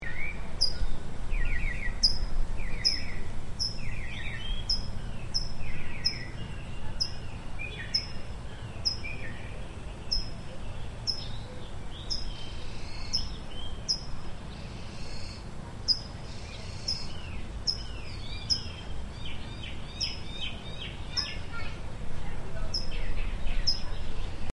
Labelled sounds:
California Towhee (Melozone crissalis)
- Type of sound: call
- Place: Huntington Library and Botanical Gardens, Los Angeles Cty., California, United States
- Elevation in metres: 200
- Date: 2012-06-29 11:36
- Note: Sharp call notes. Noise below 100 Hz filtered to remove wind and street noise